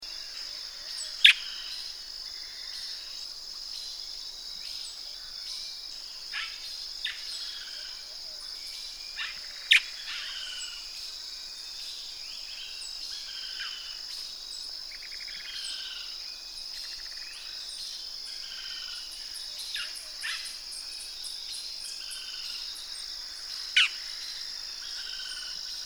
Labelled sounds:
Black-billed Seed Finch (Sporophila atrirostris)
- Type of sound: call
- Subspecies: atrirostris
- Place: Nuevo Paraiso, Zamora-Chinchipe, Ecuador
- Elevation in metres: 960
- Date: 2011-08-14 09:50
- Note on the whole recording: natural vocalization; calls from a female bird perched on top of some seeding grass. Picture by Roger Ahlman: